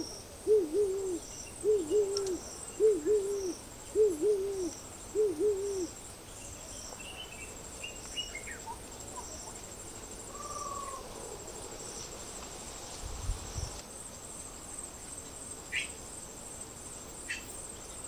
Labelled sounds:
Mourning Collared Dove (Streptopelia decipiens)